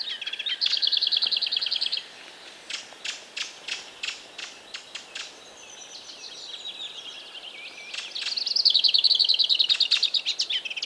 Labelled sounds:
Lesser Whitethroat (Curruca curruca)
- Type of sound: song